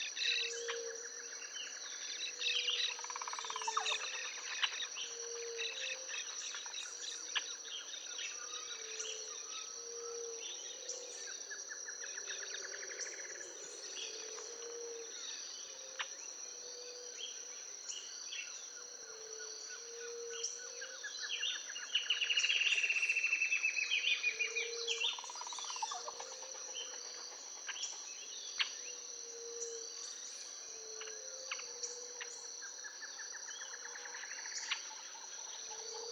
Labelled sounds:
Straight-billed Woodcreeper (Dendroplex picus)
- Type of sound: song